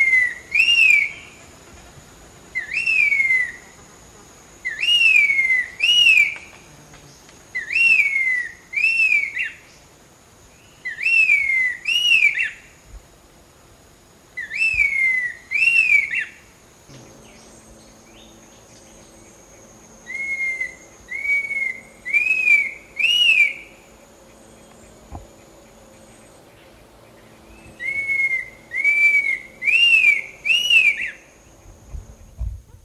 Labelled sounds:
Cinnamon Attila (Attila cinnamomeus)
- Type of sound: song